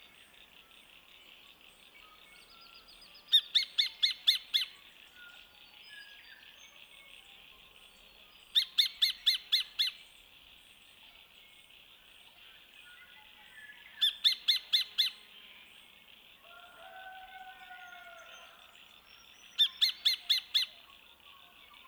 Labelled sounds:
Sacred Kingfisher (Todiramphus sanctus)
- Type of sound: song